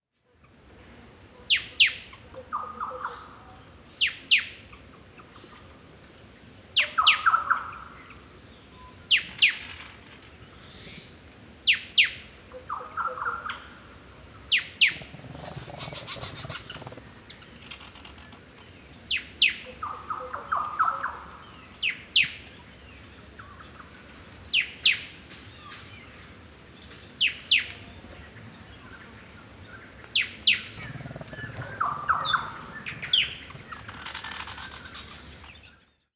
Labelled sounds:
White-browed Robin (Poecilodryas superciliosa)
- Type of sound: call, song
- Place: Coen River, Oyala Thumotang National Park, Queensland, Australia
- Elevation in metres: 80
- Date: 2018-08-30 08:00
- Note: Sharp chopping notes along with some soft chattering